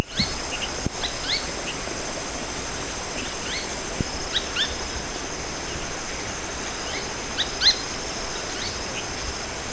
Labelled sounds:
Azara's Spinetail (Synallaxis azarae)
- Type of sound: song
- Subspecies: fruticicola
- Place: San Martín: Afluente ca. 30 km NE of Florida, Peru
- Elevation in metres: 1400
- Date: 2022-11-13 15:30